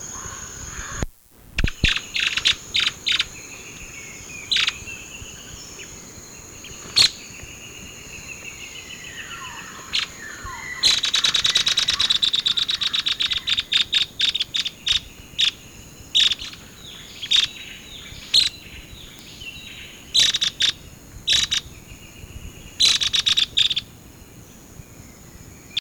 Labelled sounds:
Stub-tailed Antbird (Sipia berlepschi)